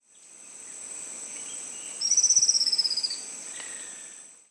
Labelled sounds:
Brown-bellied Stipplethroat (Epinecrophylla gutturalis)
- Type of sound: song
- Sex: female
- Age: adult
- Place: Cabo Frio camp -- Biological Dynamics of Forest Fragments Project, Brazil
- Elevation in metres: 140
- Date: 2018-07-13 13:48